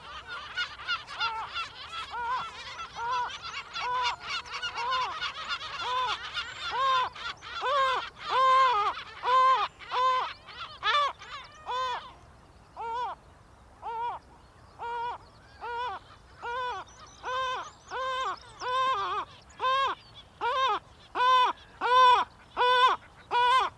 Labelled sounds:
Lesser Black-backed Gull (Larus fuscus)